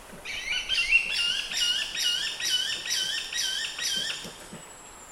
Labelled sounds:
Dusky Broadbill (Corydon sumatranus)
- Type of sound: call
- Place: Kaeng Krachan National Park, KM 17, Phetchaburi, Thailand
- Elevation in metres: 340
- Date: 2013-12-11 12:00